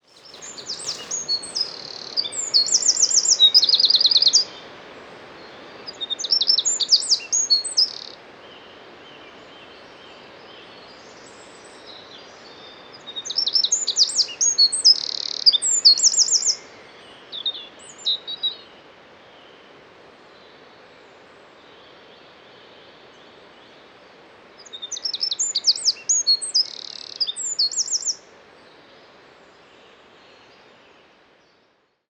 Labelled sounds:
Eurasian Wren (Troglodytes troglodytes)
- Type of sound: song
- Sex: male
- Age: adult
- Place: Arrondissement de Castres (near Mazamet), Tarn, Occitanie, France
- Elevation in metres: 340
- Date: 2022-03-30 10:30
- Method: in the hand